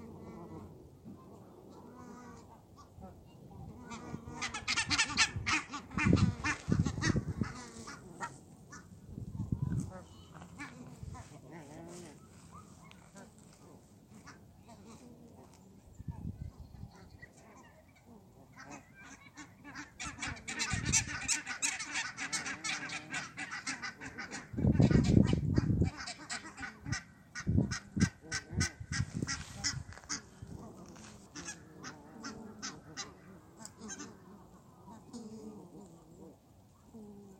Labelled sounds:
Barnacle Goose (Branta leucopsis)
- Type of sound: call